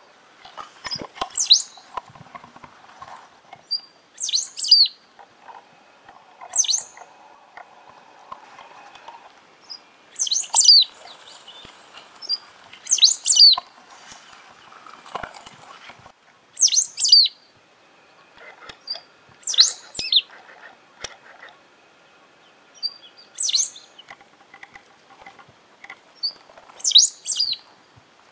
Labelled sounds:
Serra Finch (Embernagra longicauda)
- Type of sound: song